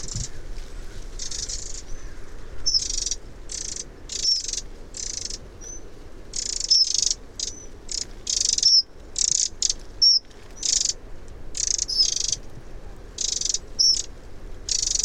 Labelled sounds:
Eurasian Wren (Troglodytes troglodytes)
- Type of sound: alarm call
- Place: Toe Head, County Cork, Ireland
- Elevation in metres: 30
- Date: 2021-10-16 08:00